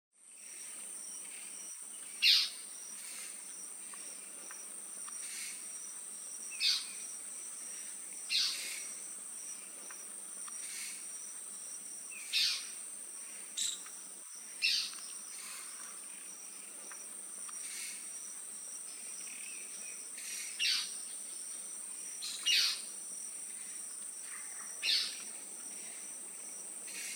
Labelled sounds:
White-browed Antbird (Myrmoborus leucophrys)
- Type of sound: call
- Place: ARCC, Madre de Dios, Peru
- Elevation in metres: 240
- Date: 2013-03-05 11:45